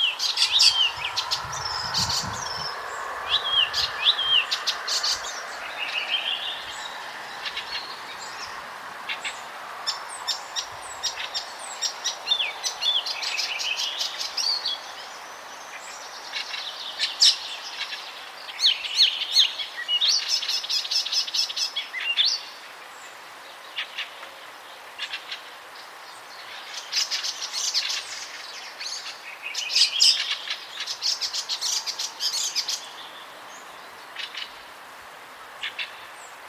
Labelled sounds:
Icterine Warbler (Hippolais icterina)